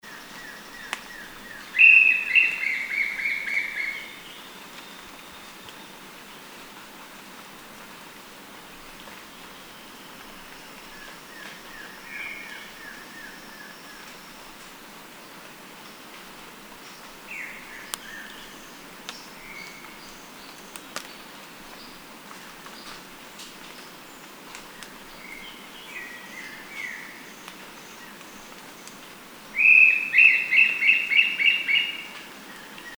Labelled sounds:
Brown Tinamou (Crypturellus obsoletus)
- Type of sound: canto
- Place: Trilha dos Tucanos, Tapirai, São Paulo, Brazil
- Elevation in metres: 730
- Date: 2016-05-16 08:15
- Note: habitat:Mata Atlântica; recorder:Sony PCM-M10; microphone:Sennheiser ME-066; volume setting:7.; weather:Nublado